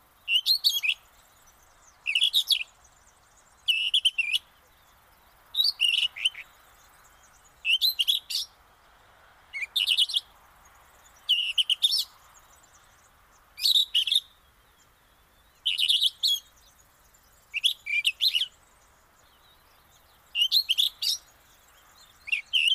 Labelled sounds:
Rufous-tailed Scrub Robin (Cercotrichas galactotes)
- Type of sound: song